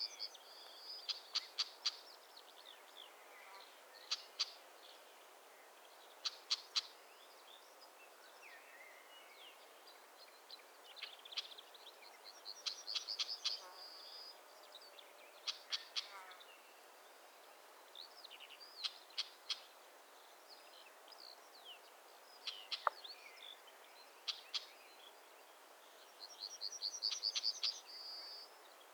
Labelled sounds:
Red-backed Shrike (Lanius collurio)
- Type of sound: alarm call